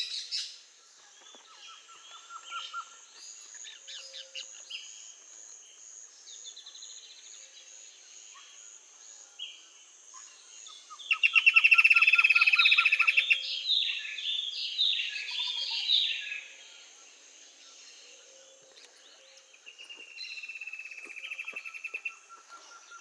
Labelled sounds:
Straight-billed Woodcreeper (Dendroplex picus)
- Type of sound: song